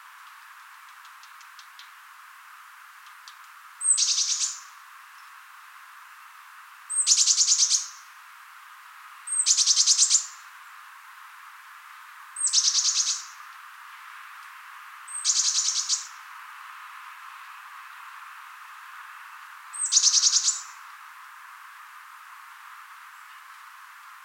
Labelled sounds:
Eurasian Blue Tit (Cyanistes caeruleus)
- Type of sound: call